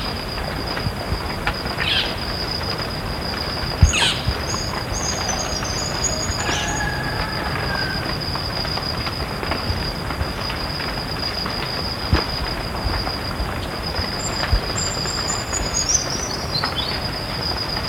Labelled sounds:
Rufous Fantail (Rhipidura rufifrons)